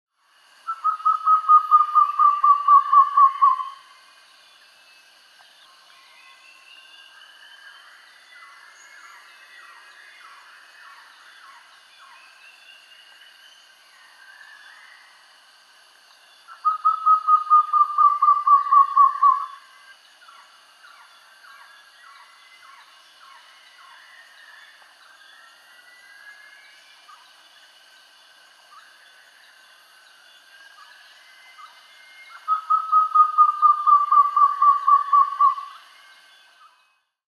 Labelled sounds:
Diard's Trogon (Harpactes diardii)
- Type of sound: song
- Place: Tahan river trail. Taman Negara, Pahang, Malaysia
- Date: 2014-06-04 09:00